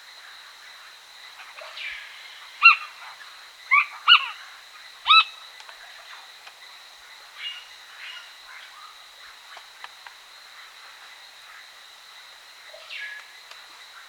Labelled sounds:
Plain-crowned Spinetail (Synallaxis gujanensis)
- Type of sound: song